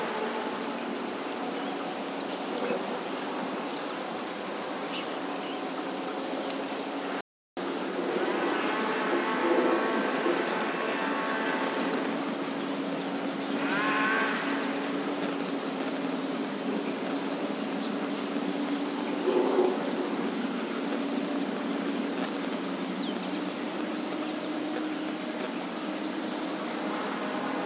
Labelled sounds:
Cedar Waxwing (Bombycilla cedrorum)
- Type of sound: begging call
- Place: Bean Road/Bear Run, Mount Vernon, Kennebec County, Maine, United States
- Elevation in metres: 80
- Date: 2020-07-25 10:23